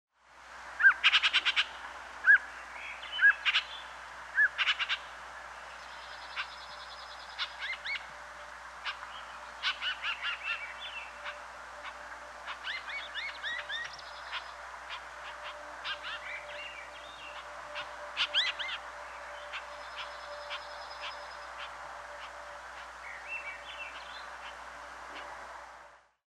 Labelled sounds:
Canada Jay (Perisoreus canadensis)
- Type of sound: call
- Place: Healy, Denali, Alaska, United States
- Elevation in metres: 420
- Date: 2016-06-07 07:00